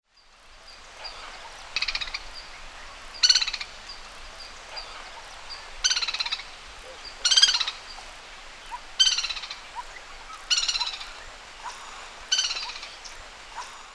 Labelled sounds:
White-naped Woodpecker (Chrysocolaptes festivus)
- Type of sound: song
- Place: Mudumalai, Nilgiri, Tamil Nadu, India
- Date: 2008-12-12